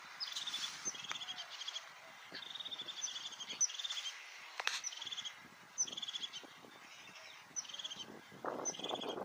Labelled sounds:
European Crested Tit (Lophophanes cristatus)
- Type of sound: begging call, call
- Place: Marseille, Bouches-du-Rhône, Provence-Alpes-Côte d'Azur, France
- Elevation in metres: 110
- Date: 2019-06-12 14:16